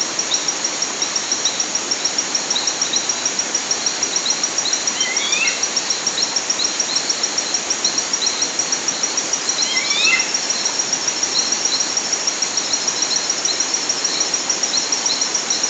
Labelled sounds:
Spectacled Thrush (Turdus nudigenis)
- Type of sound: call